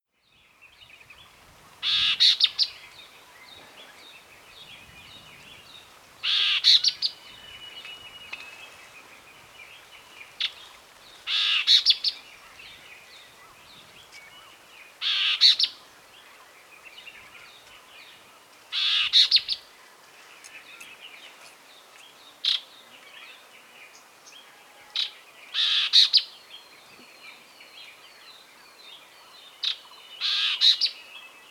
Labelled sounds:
Chestnut-capped Babbler (Timalia pileata)
- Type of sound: call
- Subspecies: smithi
- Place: Doi Pha Hom Pok National Park (Doi Lang East), Thailand
- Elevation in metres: 1600
- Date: 2019-02-21 07:16